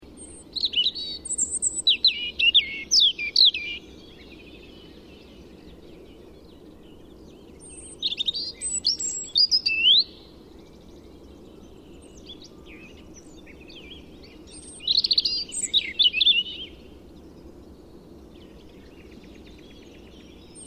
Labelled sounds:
European Robin (Erithacus rubecula)
- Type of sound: song
- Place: Coll del Bruc, Anoia, Catalunya, Spain
- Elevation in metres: 650
- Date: 2016-04-26 09:21